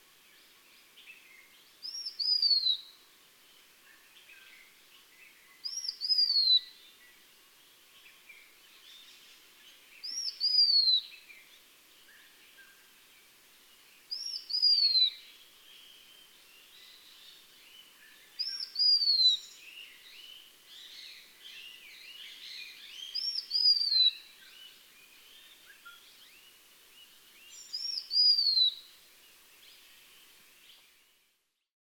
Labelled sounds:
Blue-winged Minla (Actinodura cyanouroptera)